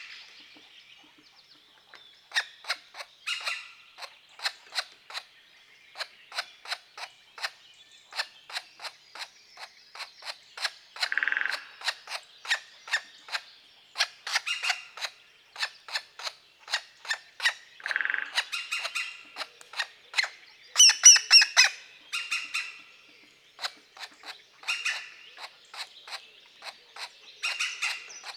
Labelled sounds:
European Green Woodpecker (Picus viridis)